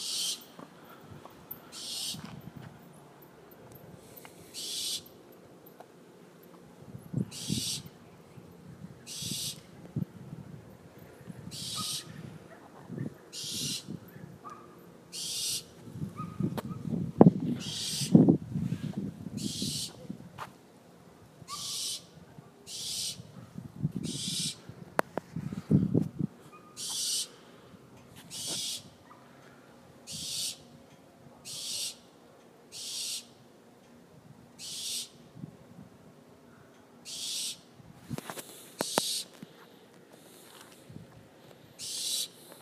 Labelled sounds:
American Barn Owl (Tyto furcata)
- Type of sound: Não sei